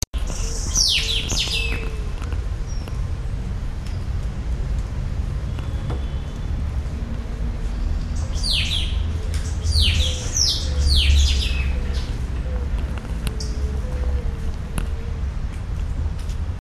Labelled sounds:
Scrub Blackbird (Dives warczewiczi)
- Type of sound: song
- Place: Lima, grounds of Museo de Historia Natural, Peru
- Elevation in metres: 100